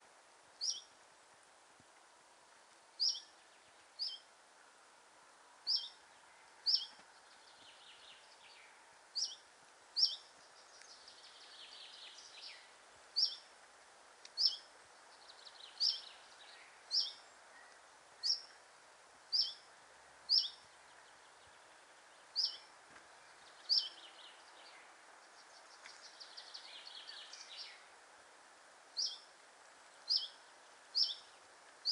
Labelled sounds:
Common Chiffchaff (Phylloscopus collybita)
- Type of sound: call
- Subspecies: collybita
- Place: Baden-Württemberg (near Rosenfeld), Tübingen, Baden-Württemberg, Germany
- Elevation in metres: 500
- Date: 2017-04-20 12:00